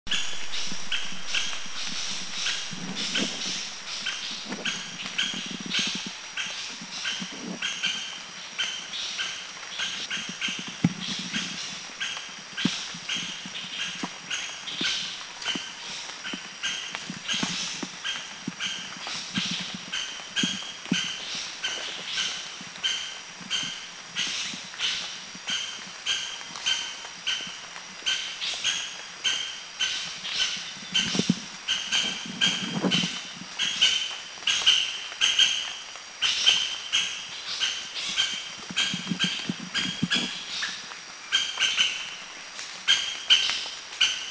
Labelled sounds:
Streak-breasted Woodpecker (Picus viridanus)
- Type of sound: call
- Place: Trail to Krung Ching Waterfall, Khao Luang National Park, Thailand
- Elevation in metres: 300
- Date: 2009-12-28 06:30